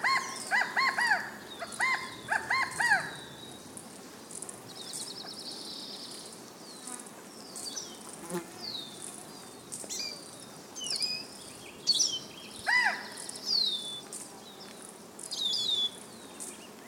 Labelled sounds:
California Quail (Callipepla californica)